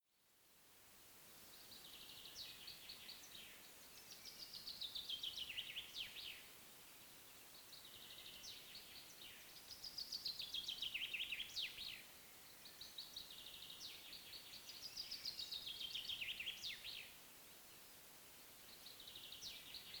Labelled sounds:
Common Chaffinch (Fringilla coelebs)
- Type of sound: song
- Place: Gmina Dubeninki (near Czarnowo Średnie), gołdapski, Warmińsko-Mazurskie, Poland
- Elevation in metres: 190
- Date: 2020-03-27 06:30
- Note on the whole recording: Temperate mixed forest. Autonomous recorder (AudioMoth)